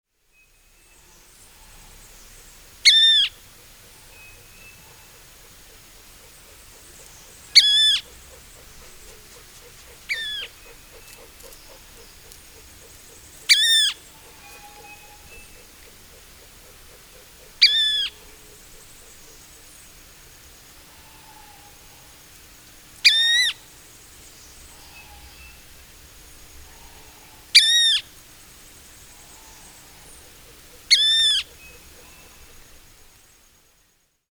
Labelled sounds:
Narrow-billed Woodcreeper (Lepidocolaptes angustirostris)
- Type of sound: call
- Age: adult
- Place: Queimados, Rio de Janeiro, Brazil
- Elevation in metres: 60
- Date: 2020-08-23 11:40